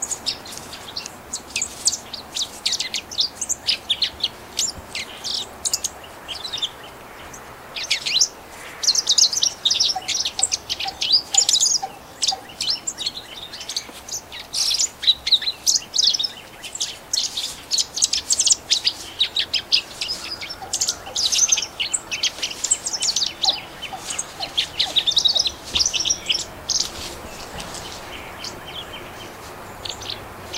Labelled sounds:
Dark-eyed Junco (Junco hyemalis)